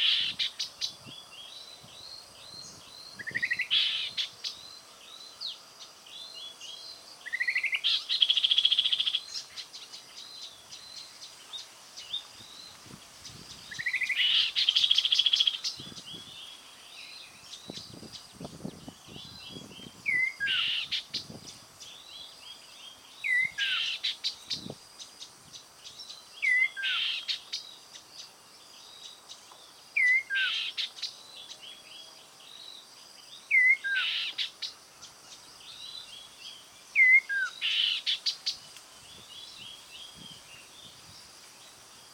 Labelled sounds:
Chestnut-capped Babbler (Timalia pileata)
- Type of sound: call